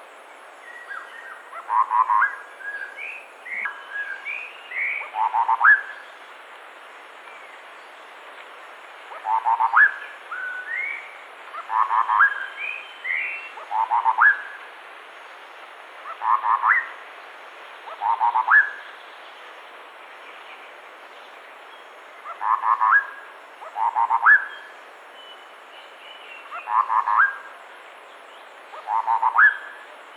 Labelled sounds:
White-browed Scimitar Babbler (Pomatorhinus schisticeps)